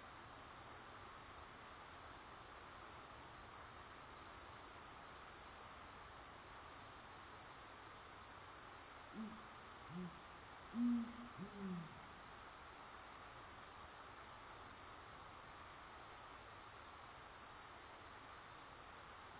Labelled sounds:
Blakiston's Fish Owl (Bubo blakistoni)
- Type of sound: duet